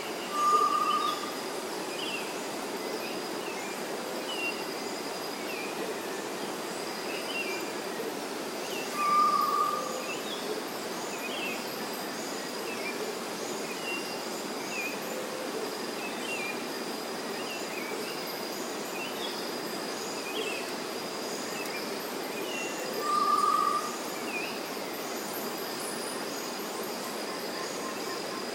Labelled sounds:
Grey Tinamou (Tinamus tao)
- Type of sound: song